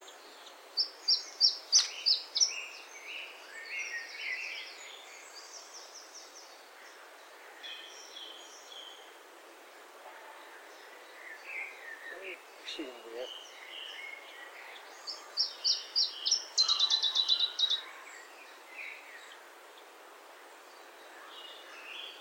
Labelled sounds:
Iberian Chiffchaff (Phylloscopus ibericus)
- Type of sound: song
- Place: Amsterdam, Amsterdam, Noord-Holland, Netherlands
- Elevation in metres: 0
- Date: 2013-06-05 11:46